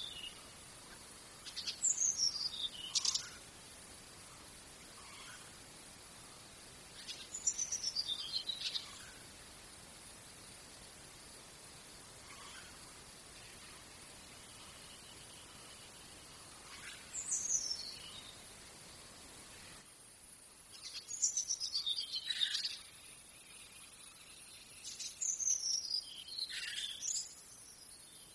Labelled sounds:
Fulvous-chested Jungle Flycatcher (Cyornis olivaceus)
- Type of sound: song